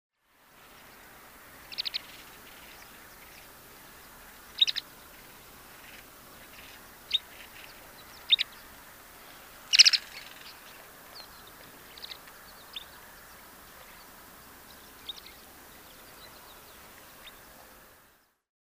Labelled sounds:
Thick-billed Longspur (Rhynchophanes mccownii)
- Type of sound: flight call
- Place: Davis Pasture, Elgin, Santa Cruz County, Arizona, United States
- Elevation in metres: 1500
- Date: 2018-01-11 13:05
- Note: rattles and "pinks", one in flight